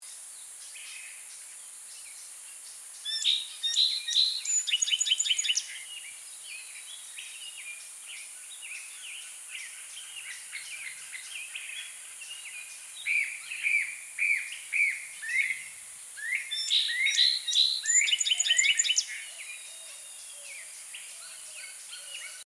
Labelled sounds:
Song Sparrow (Melospiza melodia)
- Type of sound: song
- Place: Tubac, Santa Cruz County, Arizona, United States
- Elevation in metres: 950
- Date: 2019-07-20 10:30
- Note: About 6m away in cottonwood dominated riparian area